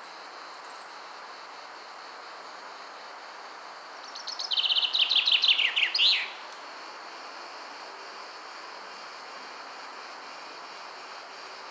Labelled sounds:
Common Chaffinch (Fringilla coelebs)
- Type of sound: song